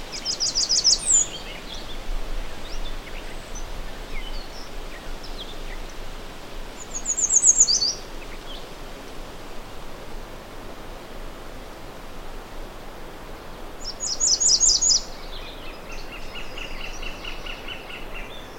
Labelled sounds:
American Redstart (Setophaga ruticilla)
- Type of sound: song